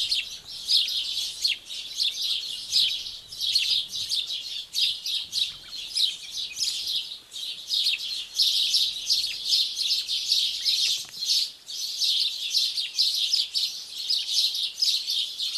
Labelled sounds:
House Sparrow (Passer domesticus)